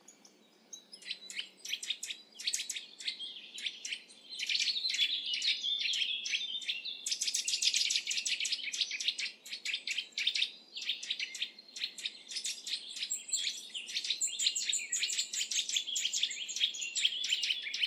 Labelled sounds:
Eurasian Nuthatch (Sitta europaea)
- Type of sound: call
- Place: Oder-Spree (near Storkow (Mark)), Brandenburg, Germany
- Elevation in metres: 40
- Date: 2020-05-20 07:48